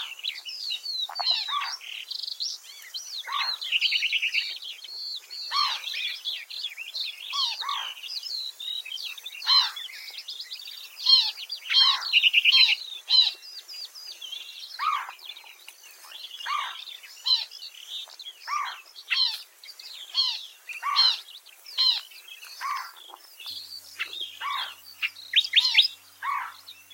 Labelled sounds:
Australian Crake (Porzana fluminea)
- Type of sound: call